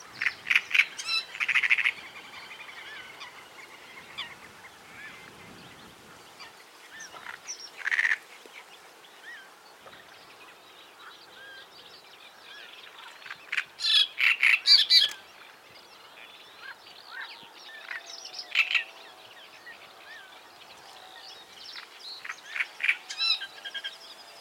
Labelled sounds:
Great Reed Warbler (Acrocephalus arundinaceus)
- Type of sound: song
- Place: Kalloe Graa, Kalloe Vig, Sakskoebing, Denmark
- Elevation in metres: 3
- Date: 2016-05-26 16:24